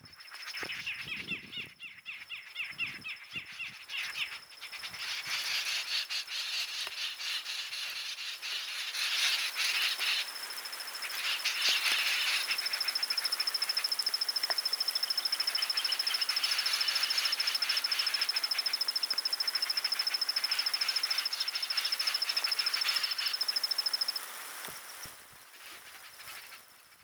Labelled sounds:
Hinde's Babbler (Turdoides hindei)
- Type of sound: call
- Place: Kilimambogo, Kiambu County, Kenya
- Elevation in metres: 1400
- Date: 2019-06-02 15:30
- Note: Small group moving through bushes, under light rain